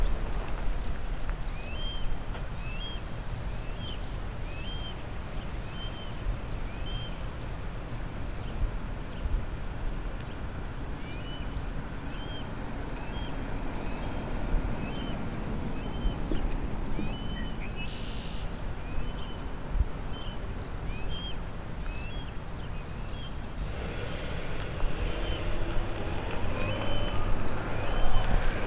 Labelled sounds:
Red-tailed Hawk (Buteo jamaicensis)
- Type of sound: begging call
- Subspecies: borealis
- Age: juvenile
- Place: Croton Point Park, Croton, New York, United States
- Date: 2017-07-24 9:00